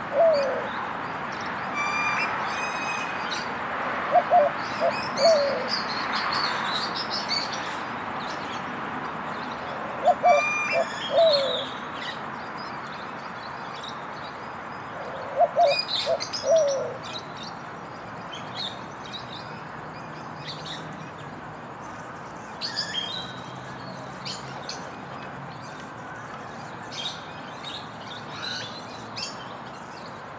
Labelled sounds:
Rosy-faced Lovebird (Agapornis roseicollis)
- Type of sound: call